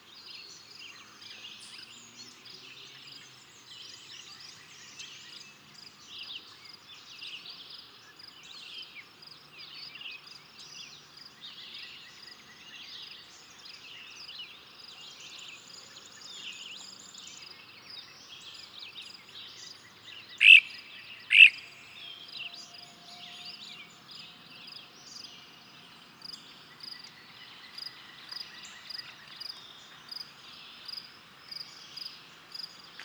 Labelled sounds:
Great Crested Flycatcher (Myiarchus crinitus)
- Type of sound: call